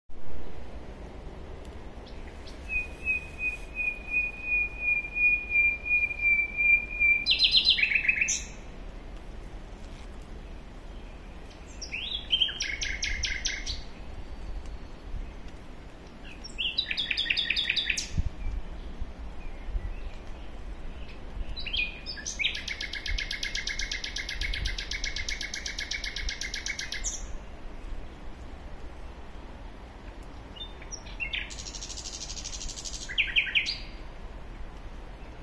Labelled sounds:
Common Nightingale (Luscinia megarhynchos)
- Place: Starbo, Uppsala, Uppsala, Uppsala län, Sweden
- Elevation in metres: 30
- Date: 2022-05-11 22:00